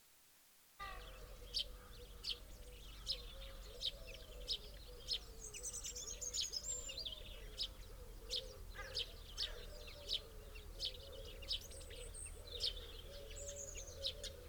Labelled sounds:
Eurasian Tree Sparrow (Passer montanus)
- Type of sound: call
- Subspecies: montanus
- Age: adult
- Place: Ryedale District, (near Helperthorpe), North Yorkshire, England, United Kingdom
- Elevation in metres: 80
- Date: 2021-01-31 07:57
- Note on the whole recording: Tree sparrow call ... dpa 4060s to twigs to Zoom H5 ... not edited ... background noise